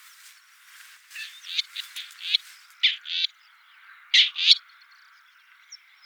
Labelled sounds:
Grey Partridge (Perdix perdix)
- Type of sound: call
- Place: Izvoarele, Comuna Izvoarele, Județul Tulcea, Romania
- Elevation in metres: 170
- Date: 2014-05-04 20:00